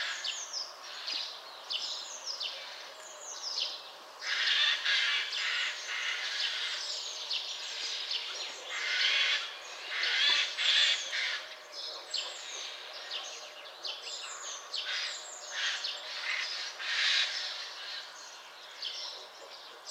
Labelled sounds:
Eurasian Jay (Garrulus glandarius)
- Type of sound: call